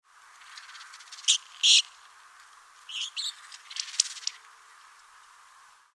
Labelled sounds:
Corn Bunting (Emberiza calandra)
- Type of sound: flight call
- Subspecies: calandra
- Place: Gmina Dąbrówka (near Dąbrówka), wołomiński, mazowieckie, Poland
- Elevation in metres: 90
- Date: 2017-02-02 14:00
- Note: Conflict call in the flight